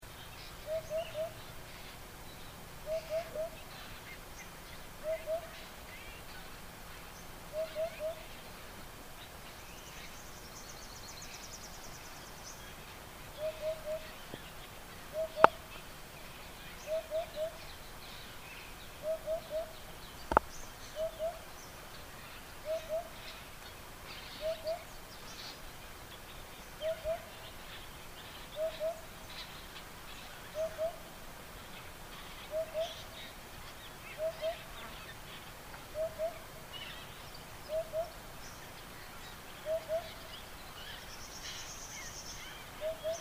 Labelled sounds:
Eurasian Hoopoe (Upupa epops)
- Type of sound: song
- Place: Western Siem Pang area 1, Cambodia
- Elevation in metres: 70
- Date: 2011-02-15 08:00